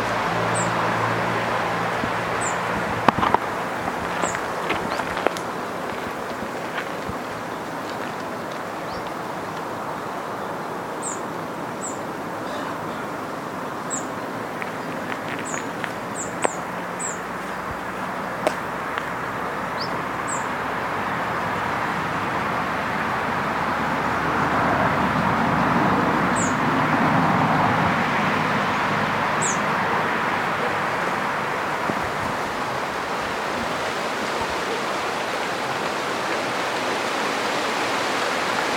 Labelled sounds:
Olive-backed Pipit (Anthus hodgsoni)
- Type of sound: call